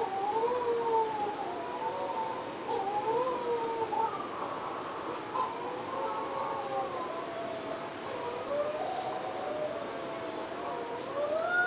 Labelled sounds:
Wedge-tailed Shearwater (Ardenna pacifica)
- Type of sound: song